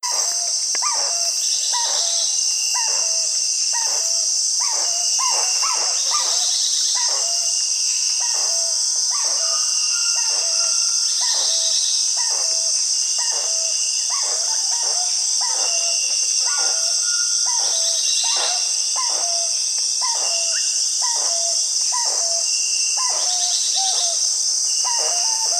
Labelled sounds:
Spix's Guan (Penelope jacquacu)
- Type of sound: call
- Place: Sani Lodge, Sucumbíos, Ecuador
- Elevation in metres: 240
- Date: 2019-05-22 17:00